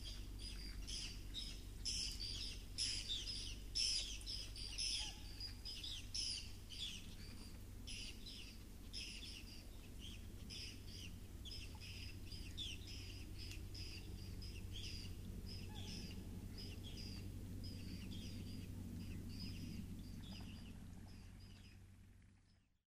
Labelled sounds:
Whiskered Tern (Chlidonias hybrida)